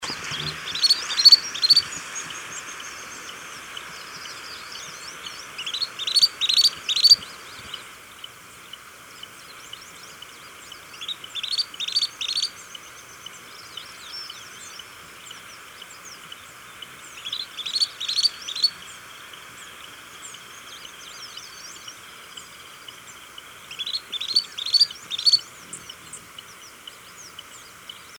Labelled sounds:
Mouse-colored Thistletail (Asthenes griseomurina)
- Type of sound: song
- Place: Morona-Santiago: Páramo de Matanga, Ecuador
- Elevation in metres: 3100
- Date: 1992-11-15 05:25